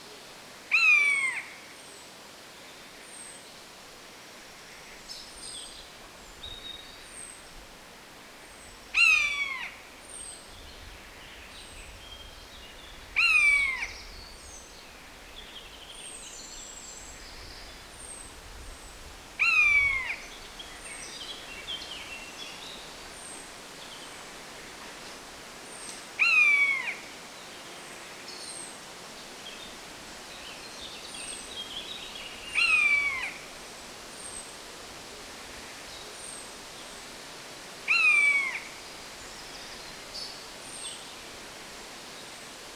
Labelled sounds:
Common Buzzard (Buteo buteo)
- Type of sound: call